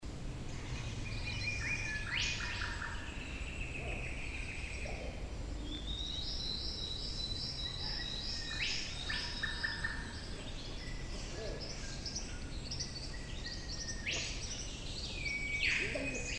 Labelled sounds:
Bower's Shrikethrush (Colluricincla boweri)
- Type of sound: call
- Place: Danbulla National Park and State Forest (near Danbulla), Tablelands Regional, Queensland, Australia
- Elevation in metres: 750
- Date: 2010-10-06 07:30
- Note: In the forested area. There are two birds. One is around 2 sec and 9 sec calling and the other is a long duration call with complex song starts at 5.5 sec. See id Discussion